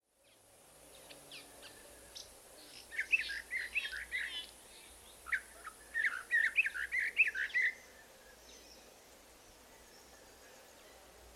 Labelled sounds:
Red-capped Robin-Chat (Cossypha natalensis)
- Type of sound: imitation, song
- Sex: male
- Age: adult
- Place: Ithala Game Reserve, Pongola district, KwaZulu-Natal, South Africa
- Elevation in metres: 1000
- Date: 2002-11-22 06:30
- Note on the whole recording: A male singing while perched nearby in a thicket. The bird mimics the harsh call of a Fork-tailed Drongo Dicrurus adsimilis just after 0:17, and then Black-headed Oriole Oriolus larvatus at 0:37, just before 0:48,0:49,0:51,0:54 and also after 1:00, at 1:08,1:14,1:19 and finally at 2:23. The male then mimics a Fork-tailed Drongo in short song phrases from 1:20 to the end of the recording. A Cardinal Woodpecker Dendropicos fuscescens can be heard drumming / pecking on wood soon thereafter. Minimal high pass filtering applied; normalized to -3dB